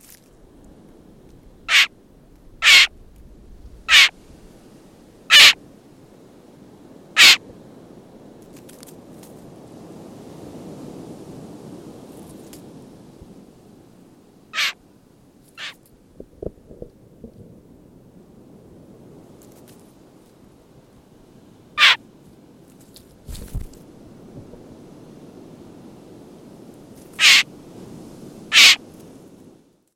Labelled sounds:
Espanola Mockingbird (Mimus macdonaldi)
- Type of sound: call